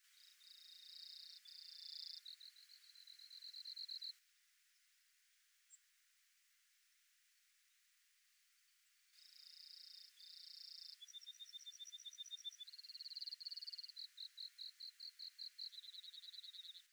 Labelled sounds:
Brewer's Sparrow (Spizella breweri)
- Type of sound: song
- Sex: male
- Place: Mount Lorne, Yukon, Canada
- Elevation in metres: 1500
- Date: 2021-06-22 05:15